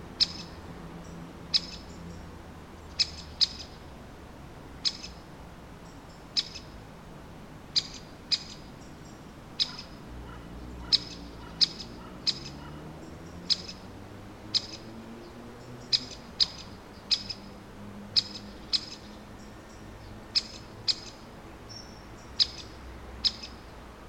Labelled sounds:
Great Spotted Woodpecker (Dendrocopos major)
- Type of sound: call